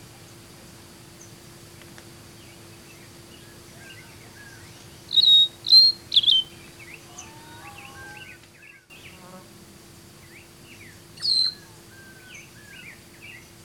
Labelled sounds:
Andean Slaty Thrush (Turdus nigriceps)